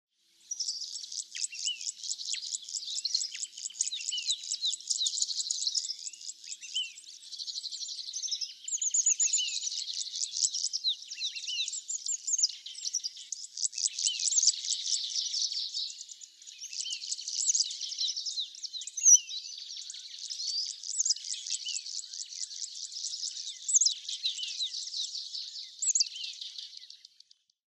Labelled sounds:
Pale Prinia (Prinia somalica)